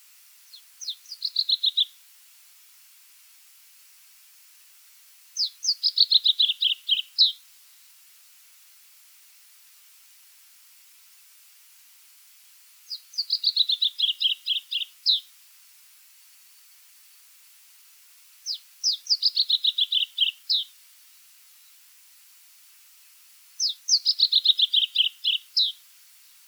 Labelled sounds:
Southern Yellowthroat (Geothlypis velata)
- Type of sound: song
- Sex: male
- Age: adult
- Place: west of Apolo, Franz Tamayo, Departamento de La Paz, Bolivia
- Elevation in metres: 1600
- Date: 2023-10-26 07:42
- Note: semi-exposed 1 m up in shrubby savanna trees